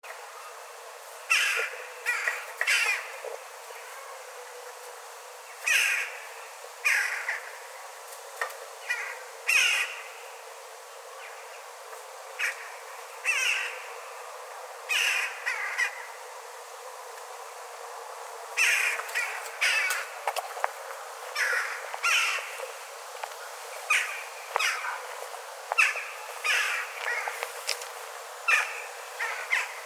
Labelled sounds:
Western Jackdaw (Coloeus monedula)
- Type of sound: call
- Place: Cheboksary, gorod Cheboksary, Chuvashia Republic, Russian Federation
- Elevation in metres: 150
- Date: 2014-08-12 10:00